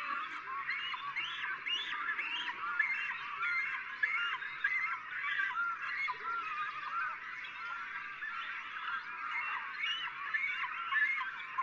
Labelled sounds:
Great Cormorant (Phalacrocorax carbo)